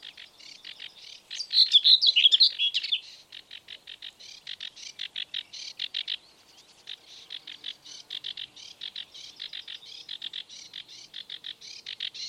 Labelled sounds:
Common Whitethroat (Curruca communis)
- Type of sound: song